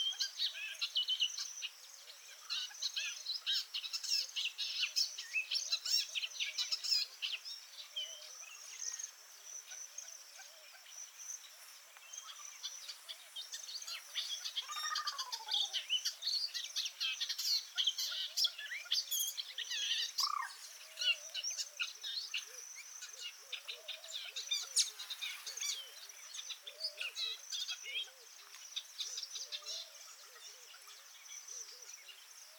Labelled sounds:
Western Olivaceous Warbler (Iduna opaca)